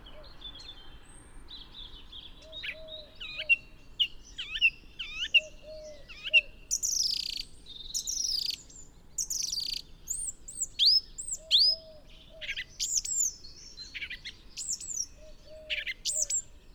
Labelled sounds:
Song Thrush (Turdus philomelos)
- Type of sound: song
- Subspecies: clarkei
- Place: Ryedale District (near Helperthorpe), North Yorkshire, England, United Kingdom
- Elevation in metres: 80
- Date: 2023-02-26 06:10